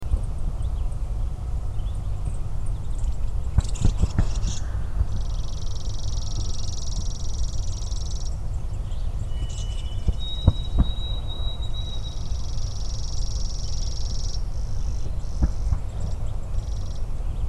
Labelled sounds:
Chipping Sparrow (Spizella passerina)
- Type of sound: call
- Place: Wood Buffalo (near Fort McMurray), Division No. 16, Alberta, Canada
- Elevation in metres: 260
- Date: 2013-06-17 05:00